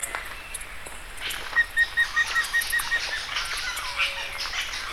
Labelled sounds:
Spot-breasted Woodpecker (Colaptes punctigula)
- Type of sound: call
- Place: Finca Vuelta Larga, Sucre, Venezuela
- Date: 2003-07-28 16:30
- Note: ID certainty 100%. (Archiv. tape 173 side A track 1 seq. A)